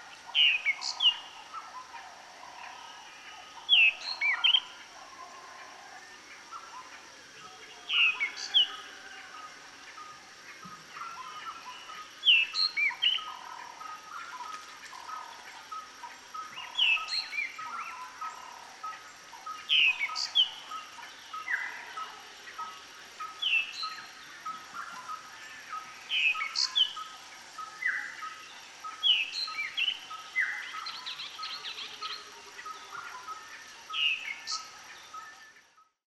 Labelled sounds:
Groundscraper Thrush (Turdus litsitsirupa)
- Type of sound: song